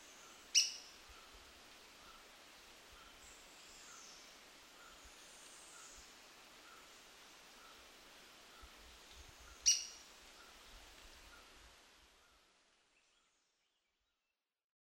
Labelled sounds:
White-throated Spadebill (Platyrinchus mystaceus)
- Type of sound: call